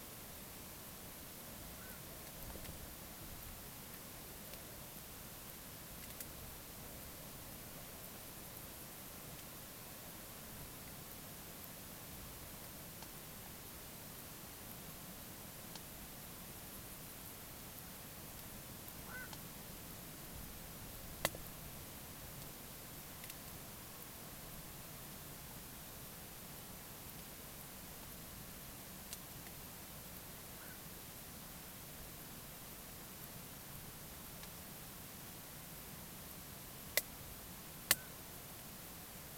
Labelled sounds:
Black-crowned Night Heron (Nycticorax nycticorax)
- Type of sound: nocturnal flight call